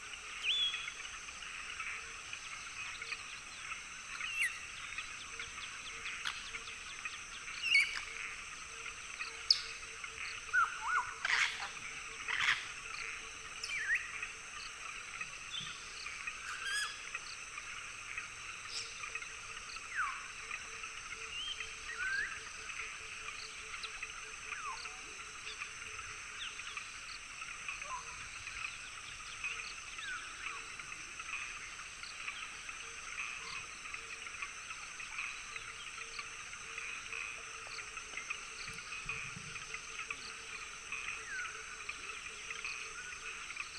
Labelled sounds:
Grey Parrot (Psittacus erithacus)
- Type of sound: flight call